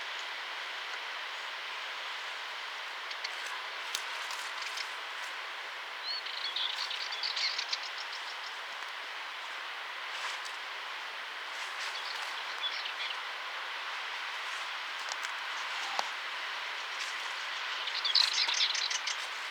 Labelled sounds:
Dartford Warbler (Curruca undata)
- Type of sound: song